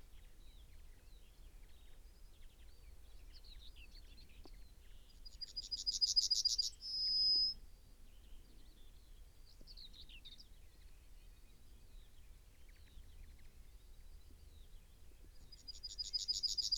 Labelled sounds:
Yellowhammer (Emberiza citrinella)
- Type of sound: song